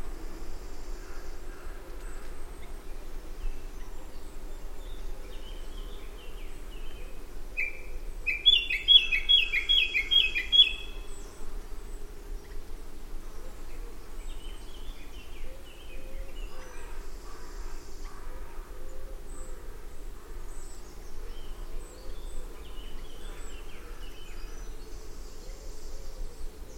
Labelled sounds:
Eurasian Blackcap (Sylvia atricapilla)
- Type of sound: song